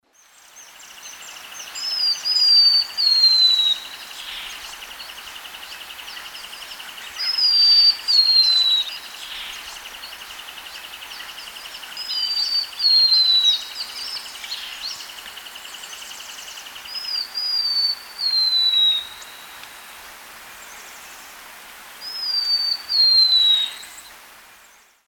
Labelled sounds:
Buff-breasted Mountain Tanager (Dubusia taeniata)
- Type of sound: song
- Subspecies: taeniata
- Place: Zamora-Chinchipe: Tapichalaca reserve, Quebrada Honda, Ecuador
- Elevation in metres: 2500